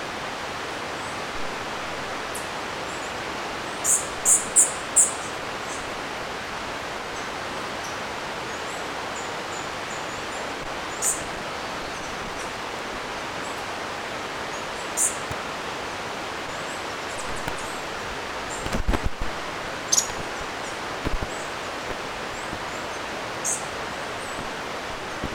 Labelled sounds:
Yellow-throated Bush Tanager (Chlorospingus flavigularis)
- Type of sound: call